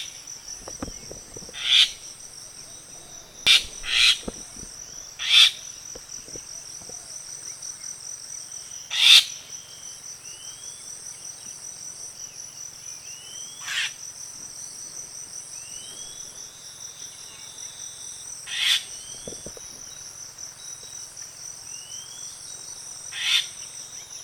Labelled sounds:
Vinous-breasted Starling (Acridotheres burmannicus)